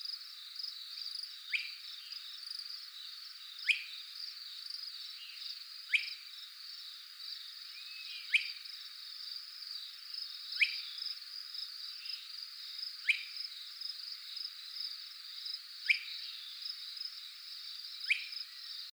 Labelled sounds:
Brown-crested Flycatcher (Myiarchus tyrannulus)
- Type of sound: call